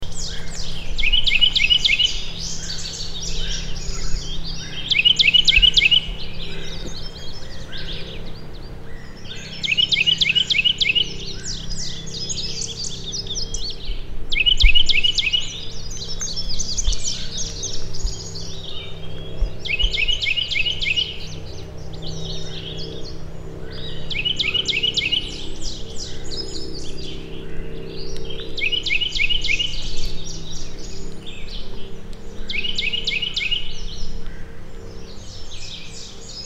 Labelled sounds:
Carolina Wren (Thryothorus ludovicianus)
- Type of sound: song
- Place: Konza Prairie Nature Preserve, Riley County, Kansas, United States
- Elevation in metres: 320
- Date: 2017-05-12 07:17
- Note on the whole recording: Extended cut of natural song from bird in tall snag and other trees by McDowell Creek. Silence gap bridges about 30 seconds before transitioning to other song type halfway through the cut